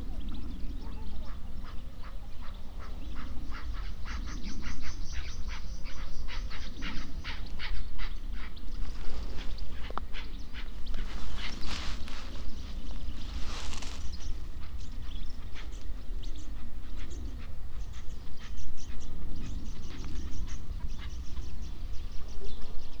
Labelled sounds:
Chukar Partridge (Alectoris chukar)
- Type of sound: call, song
- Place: Peyia, Paphos, Cyprus
- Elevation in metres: 10
- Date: 2024-04-05 17:30